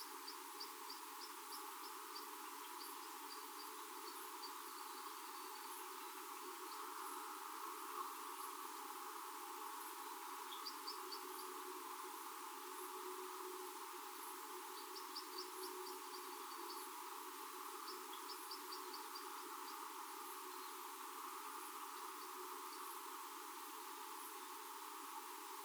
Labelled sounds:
Common Blackbird (Turdus merula)